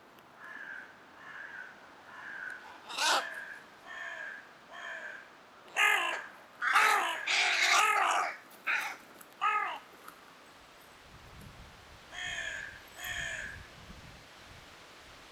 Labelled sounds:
Hooded Crow (Corvus cornix)
- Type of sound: call
- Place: Berlin-Kreuzberg, Mariannenplatz, Germany
- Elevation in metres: 40
- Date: 2023-09-19 07:13